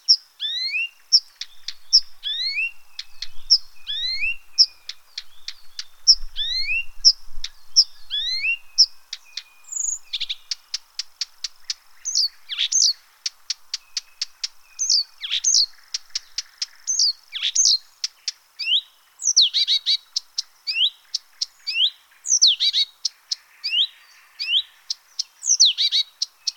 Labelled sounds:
Blyth's Reed Warbler (Acrocephalus dumetorum)